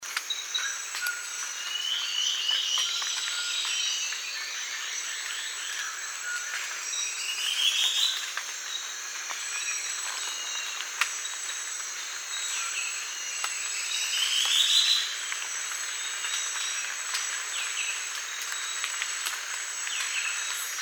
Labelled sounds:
White-cheeked Antbird (Gymnopithys leucaspis)
- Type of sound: song
- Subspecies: lateralis
- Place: São Gabriel da Cachoeira, Amazonas, Brazil
- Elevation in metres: 70
- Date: 2004-08-07 06:28